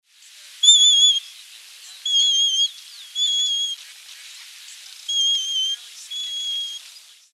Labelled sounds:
Magellanic Oystercatcher (Haematopus leucopodus)
- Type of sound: song
- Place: El Porvenir, Tierra del Fuego, XI Region, Chile
- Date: 2002-11-08